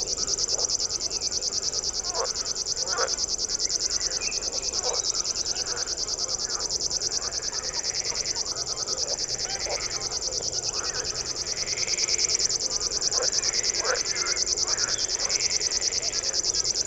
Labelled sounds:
River Warbler (Locustella fluviatilis)